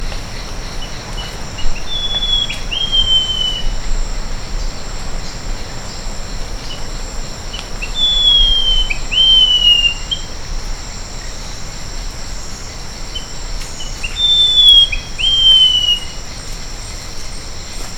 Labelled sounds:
Northern Fantail (Rhipidura rufiventris)
- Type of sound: call
- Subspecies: niveiventris
- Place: On Road between Lorengau and Rossim - side road to Waterfall and water intake on the Lorengau River, for the town of Lorengau, and land of Kepo Pomat along the side road; Manus Island, Manus Province, Papua New Guinea
- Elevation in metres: 150
- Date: 2009-03-15 09:00